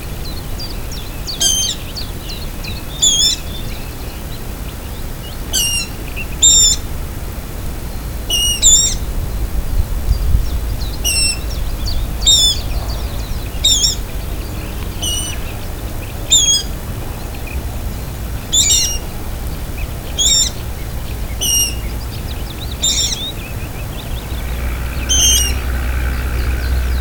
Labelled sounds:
Water Rail (Rallus aquaticus)